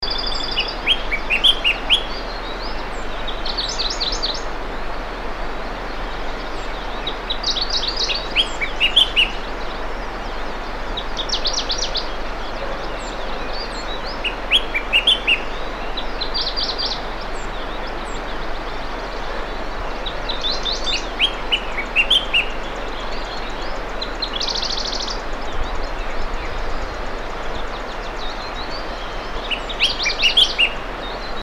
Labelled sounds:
Collared Finchbill (Spizixos semitorques)
- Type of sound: song
- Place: Foping Nature Reserve, Qinling Mountains, Shaanxi, China
- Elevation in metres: 1500
- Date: 2012-05-20 07:45
- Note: Clearing around the research station. Small trees and scrub